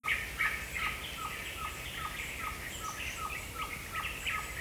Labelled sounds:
Bar-tailed Trogon (Apaloderma vittatum)
- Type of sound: song
- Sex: female
- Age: adult
- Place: Castle Forest, Mount Kenya, Kirinyaga County, Kenya
- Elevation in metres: 2000
- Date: 2024-02-08 10:06
- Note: Female singing from perch about 15 feet in montane forest. Male seen shortly after the recording. Recording amplified using Audacity